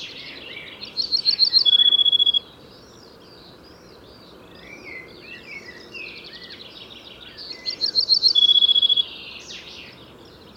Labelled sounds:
Ortolan Bunting (Emberiza hortulana)
- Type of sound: song